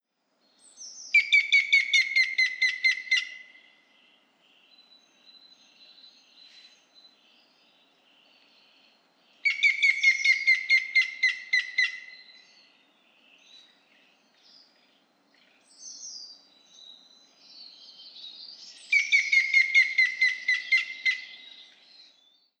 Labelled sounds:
Grey-headed Woodpecker (Picus canus)
- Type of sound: call
- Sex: male
- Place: Baggböle, Umeå, Västerbottens län, Sweden
- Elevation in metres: 10
- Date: 2022-03-31 08:00